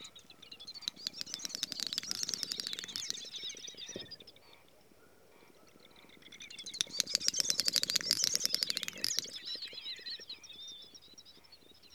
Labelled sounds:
Great Snipe (Gallinago media)